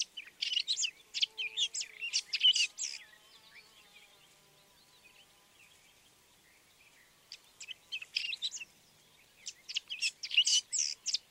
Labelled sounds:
Red-backed Shrike (Lanius collurio)